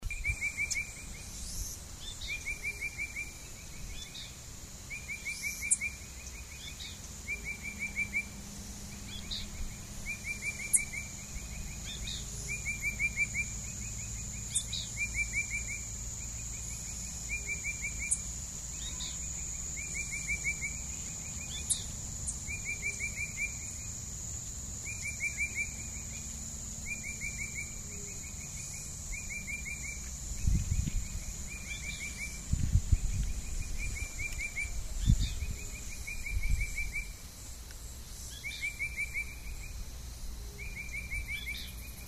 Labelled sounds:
Yellow-browed Shrike-Vireo (Vireolanius eximius)
- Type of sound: song
- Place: Guaduas, Cundinamarca, Colombia
- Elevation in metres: 1684
- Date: 2013-05-08 10:40